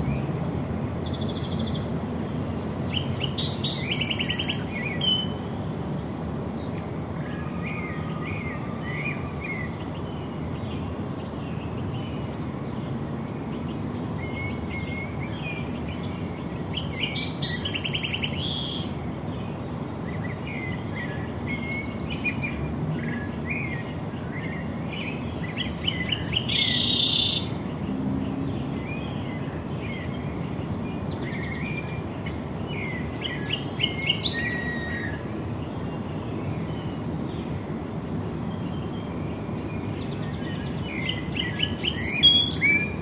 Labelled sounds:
Song Sparrow (Melospiza melodia)
- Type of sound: song